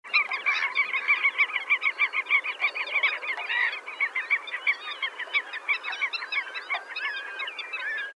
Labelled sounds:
Black-tailed Godwit (Limosa limosa)
- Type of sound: song
- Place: Gmina Dąbrówka (near Kuligów), Wołomin County, Masovian Voivodeship, Poland
- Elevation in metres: 80